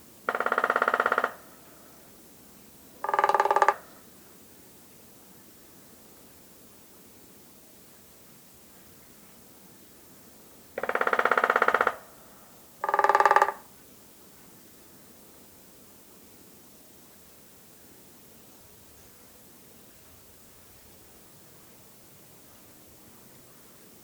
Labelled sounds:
Nuttall's Woodpecker (Dryobates nuttallii)
- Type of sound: drumming